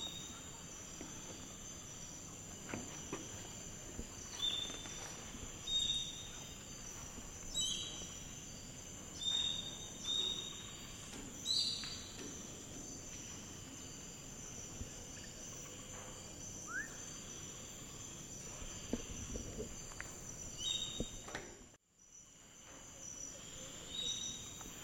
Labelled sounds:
Wallace's Hawk-Eagle (Nisaetus nanus)
- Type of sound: call